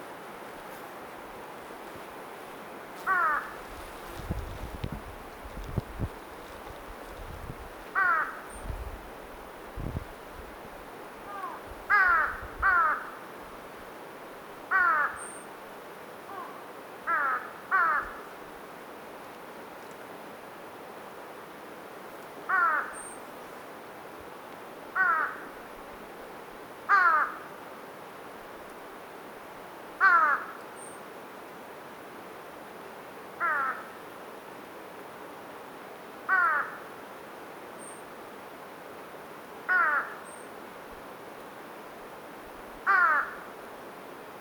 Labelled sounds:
Large-billed Crow (Corvus macrorhynchos)
- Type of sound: call